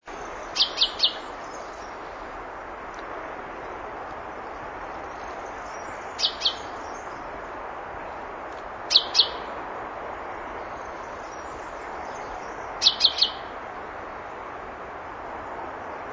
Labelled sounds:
Common Chaffinch (Fringilla coelebs)
- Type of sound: call
- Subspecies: spodiogenys
- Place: Beni Aouf, Bizerte Nord, Gouvernorat de Bizerte, Tunisia
- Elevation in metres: 20
- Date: 2022-04-03 19:10